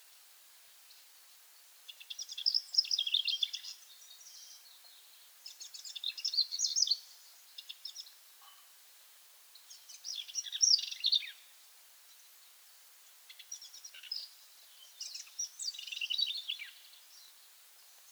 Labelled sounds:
House Wren (Troglodytes aedon)